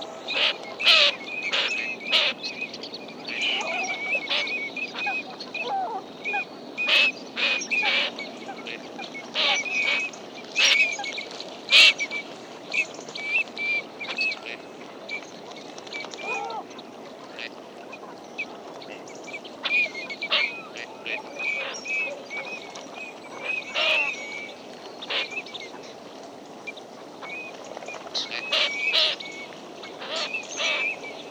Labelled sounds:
Eurasian Teal (Anas crecca)
- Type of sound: call